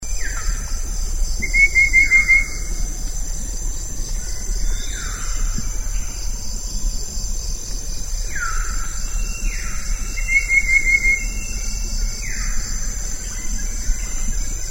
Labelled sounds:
Rufous-fronted Babbler (Cyanoderma rufifrons)
- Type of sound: song
- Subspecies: poliogaster
- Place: Johor, Panti Forest Reserve, Ridge Trail, Malaysia
- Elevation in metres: 32
- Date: 2010-10-25 07:46